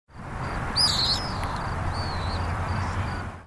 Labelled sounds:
Pallid Swift (Apus pallidus)
- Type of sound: call
- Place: Tarifa, Spain
- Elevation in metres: 30
- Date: 2011-09-22